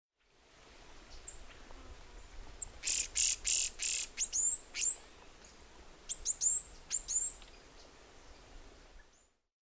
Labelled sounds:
Brown Tanager (Orchesticus abeillei)
- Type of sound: song
- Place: São José dos Campos-São Paulo, Brazil
- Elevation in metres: 1500
- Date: 2011-06-12 08:30